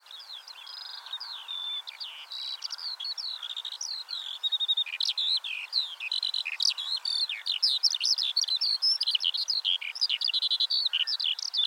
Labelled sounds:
Eurasian Skylark (Alauda arvensis)
- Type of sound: song
- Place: Main-Taunus-Kreis (near Flörsheim am Main), Darmstadt, Hessen, Germany
- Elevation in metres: 110
- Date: 2021-05-08 06:00